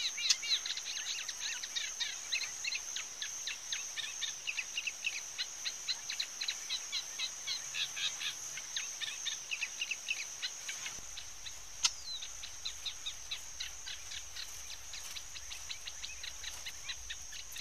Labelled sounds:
Eurasian Reed Warbler (Acrocephalus scirpaceus)